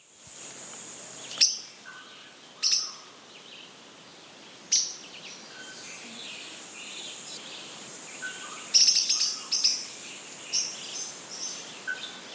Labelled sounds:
Rufous-breasted Leaftosser (Sclerurus scansor)
- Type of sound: alarm call
- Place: Estrada da Graciosa, Paraná state, Brazil
- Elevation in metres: 850
- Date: 2021-01-04 15:30